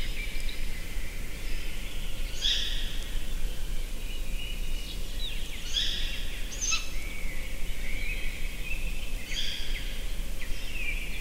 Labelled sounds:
Ural Owl (Strix uralensis)
- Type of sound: begging call